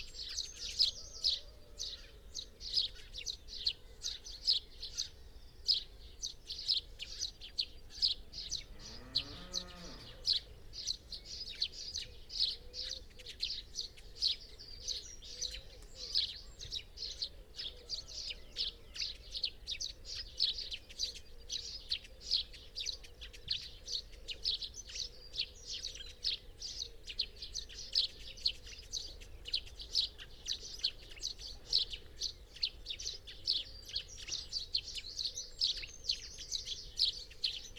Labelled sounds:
Eurasian Tree Sparrow (Passer montanus)
- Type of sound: call